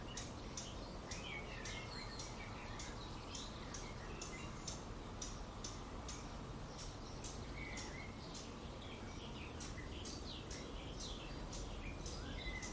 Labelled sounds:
Lesser Whitethroat (Curruca curruca)
- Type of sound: alarm call
- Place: Region Hannover (near Uetze), Niedersachsen, Germany
- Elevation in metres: 60
- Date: 2021-06-29 08:15
- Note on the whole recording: Tascam DR-05X – recording not modified